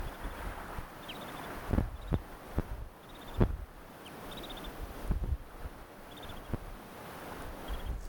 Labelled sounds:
Snow Bunting (Plectrophenax nivalis)
- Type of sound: flight call
- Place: Arrondissement de Lannion (near Pleubian), Côtes-d'Armor, Brittany, France
- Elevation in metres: 3
- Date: 2021-10-27 10:30